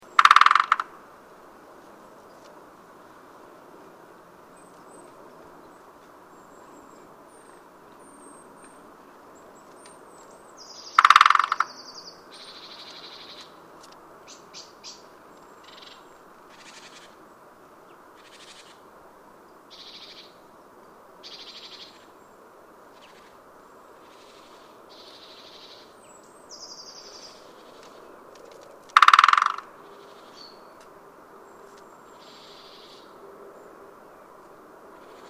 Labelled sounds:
Great Spotted Woodpecker (Dendrocopos major)
- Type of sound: drumming
- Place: El Bruc, Anoia, Catalunya, Spain
- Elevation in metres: 600
- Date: 2016-03-11 10:48